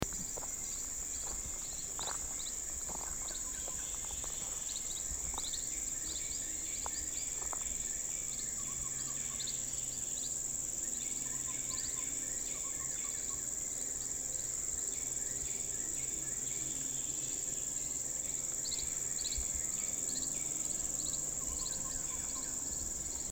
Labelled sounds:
Dusky Munia (Lonchura fuscans)
- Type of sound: flight call
- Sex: female, male
- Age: adult
- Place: Kinabatangan District (near Kinabatangan), Bahagian Sandakan, Sabah, Malaysia
- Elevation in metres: 20
- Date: 2022-05-30 06:30